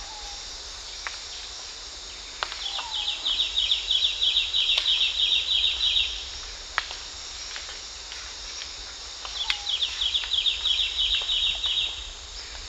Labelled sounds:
Lemon-chested Greenlet (Hylophilus thoracicus)
- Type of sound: song